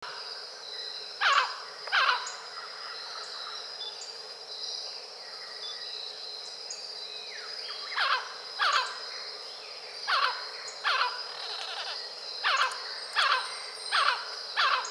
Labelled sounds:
Southern Mealy Amazon (Amazona farinosa)
- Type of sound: song
- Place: Prado, Bahia, Brazil
- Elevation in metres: 60
- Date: 2020-09-27 06:30